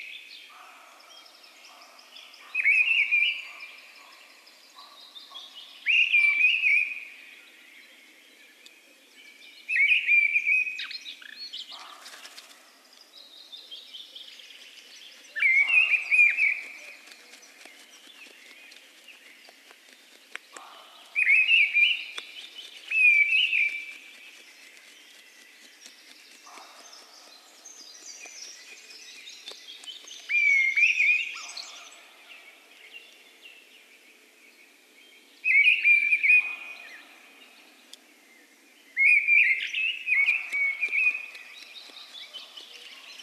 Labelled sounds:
Mistle Thrush (Turdus viscivorus)
- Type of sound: song